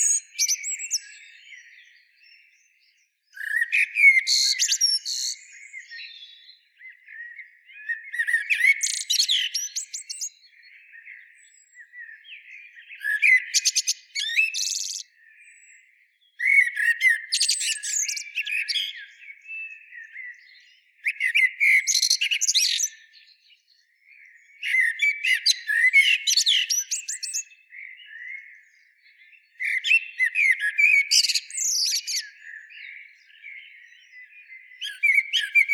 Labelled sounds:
Common Blackbird (Turdus merula)
- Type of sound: song